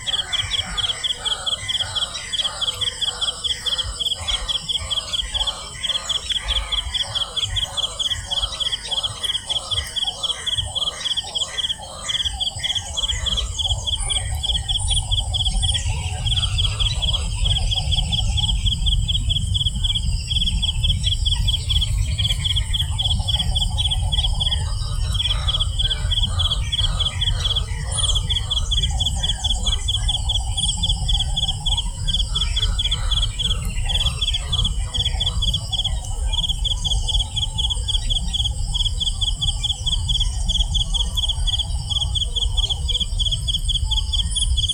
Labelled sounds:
White-breasted Waterhen (Amaurornis phoenicurus)
- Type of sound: call
- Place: IIT Madras, Chennai, Tamil Nadu, India
- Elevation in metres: 10
- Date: 2015-10-10 06:00